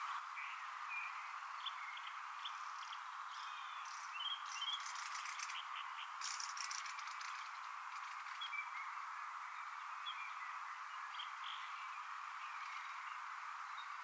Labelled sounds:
Mistle Thrush (Turdus viscivorus)
- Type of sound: alarm call, song
- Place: Siebentischwald, Augsburg, Bavarian Swabia, Bavaria -rewe.tassi 1, Germany
- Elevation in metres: 500
- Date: 2016-03-15 06:00